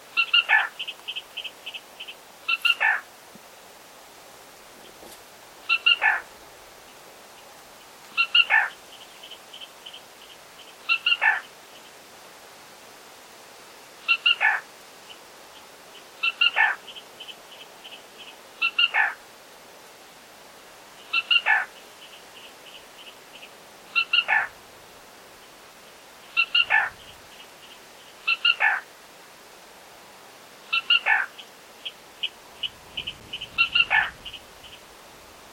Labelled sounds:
Black Rail (Laterallus jamaicensis)
- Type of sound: song